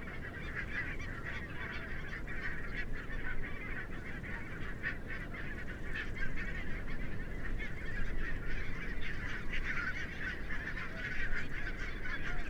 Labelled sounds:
Barnacle Goose (Branta leucopsis)